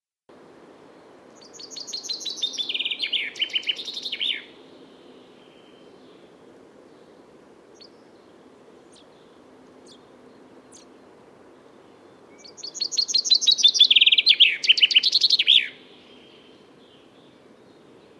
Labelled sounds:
Common Chaffinch (Fringilla coelebs)
- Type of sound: song
- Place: Suchy vrch Mts., Eastern Bohemia, Czech Republic
- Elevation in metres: 720
- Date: 2009-06-18 17:41